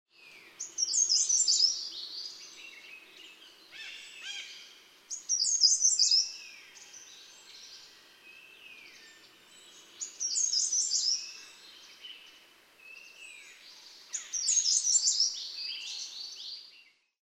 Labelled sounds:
Grey-hooded Warbler (Phylloscopus xanthoschistos)
- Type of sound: song
- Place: Mohan area, Corbett NP buffer zone, Uttarakhand, India
- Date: 2019-04-09 08:30